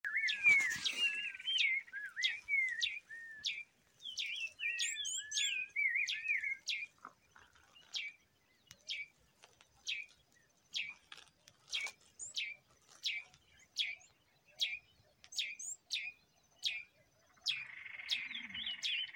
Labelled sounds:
Northern Grey-headed Sparrow (Passer griseus)
- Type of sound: call, song
- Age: adult
- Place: Shen (near Furaka), Jos East, Plateau, Nigeria
- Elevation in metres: 1300
- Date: 2022-10-20 06:30
- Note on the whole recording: Recording volume was enhanced by 200%. Habitat was open savannah interspersed with tickets of shrubs. Bird was singing from a ticket close to a footpath that linked tow communities